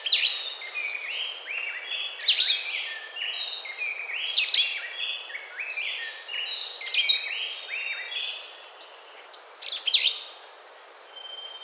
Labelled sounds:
Yellow-winged Vireo (Vireo carmioli)
- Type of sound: song